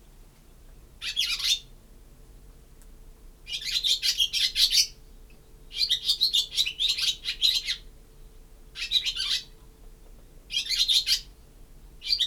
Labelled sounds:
Barn Swallow (Hirundo rustica)
- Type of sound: call